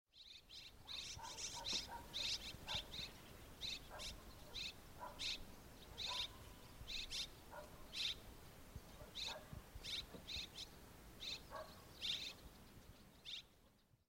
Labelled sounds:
Red-rumped Swallow (Cecropis daurica)
- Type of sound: begging call
- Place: Monopoli, Bari, Apulia, Italy
- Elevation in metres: 280
- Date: 2013-08-17 18:30